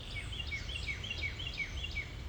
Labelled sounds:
Carolina Wren (Thryothorus ludovicianus)
- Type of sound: song
- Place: Hendrix Habitat - Fairview, Williamson County, Tennessee, United States
- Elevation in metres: 260
- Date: 2019-03-25 08:00
- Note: Recorded on: iPhone XS Max Bird was in forested area and unseen